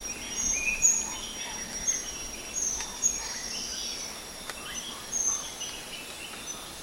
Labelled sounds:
Oriental Dwarf Kingfisher (Ceyx erithaca)
- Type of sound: song
- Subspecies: motleyi
- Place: Tabin Wildlife Preserve, Lahad Datu, Sabah, Malaysia
- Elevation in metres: 280
- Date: 2013-08-24 10:00